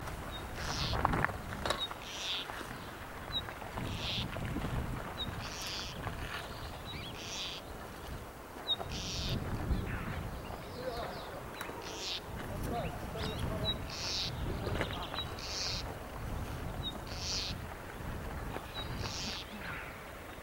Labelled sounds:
Moussier's Redstart (Phoenicurus moussieri)
- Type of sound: call
- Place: Oukaïmeden, Al Haouz, Marrakech-Safi, Morocco
- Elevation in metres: 2600
- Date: 2017-04-02 13:00